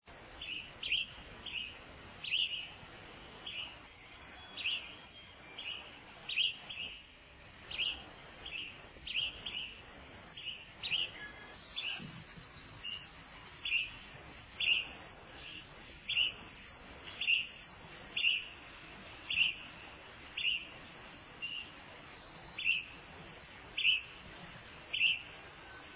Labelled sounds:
Chilean Elaenia (Elaenia chilensis)
- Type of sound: song
- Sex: female, male
- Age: juvenile
- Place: Lago Paimún, Huiliches, Neuquén, Argentina
- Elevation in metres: 950
- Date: 0199-02-07 06:30
- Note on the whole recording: Dawn songs of several elaenias in Radal (Lomatia hirsuta) woodland. I sampled songs at two different sites 30 m apart. We were camping in this woodland. It was near a farm, so there are some dogs and chickens